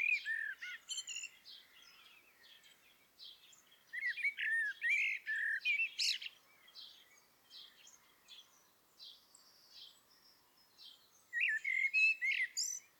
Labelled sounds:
Common Blackbird (Turdus merula)
- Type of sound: song